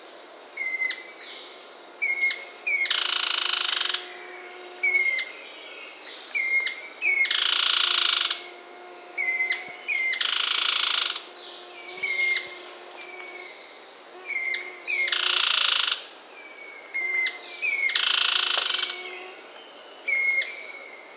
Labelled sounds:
Eastern Woodhaunter (Automolus subulatus)
- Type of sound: song
- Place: Reserva Natural La Isla Escondida, Orito, Putumayo, Colombia
- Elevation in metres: 850
- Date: 2018-12-30 07:00
- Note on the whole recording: same ind. as XC449311 after playback of it's own call